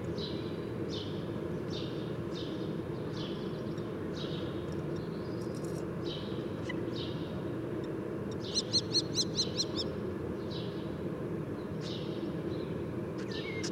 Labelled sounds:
Common Starling (Sturnus vulgaris)
- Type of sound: song